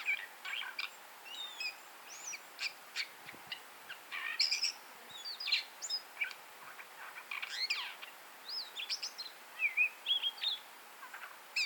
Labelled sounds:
Mocking Cliff Chat (Thamnolaea cinnamomeiventris)